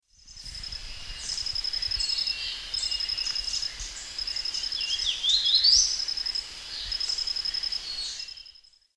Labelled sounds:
Golden-crowned Warbler (Basileuterus culicivorus)
- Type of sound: song
- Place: Reserva El Copal, Cartago, Costa Rica
- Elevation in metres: 1000
- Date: 2013-07-05 05:48
- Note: This ascending, warbled vocalization seemed to be coming from subcanopy of cloud forest, maybe with a nearby mixed flock